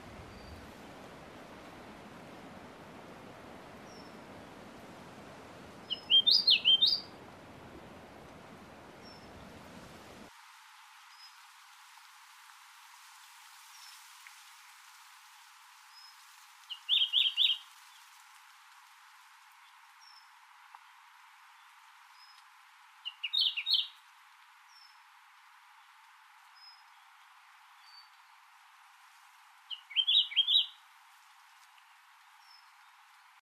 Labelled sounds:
Bianchi's Warbler (Phylloscopus valentini)
- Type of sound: song